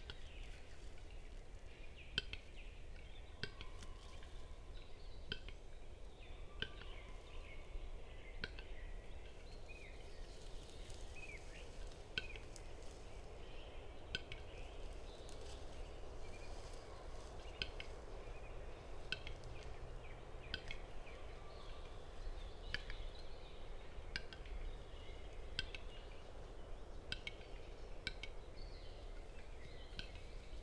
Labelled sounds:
Western Capercaillie (Tetrao urogallus)
- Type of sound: song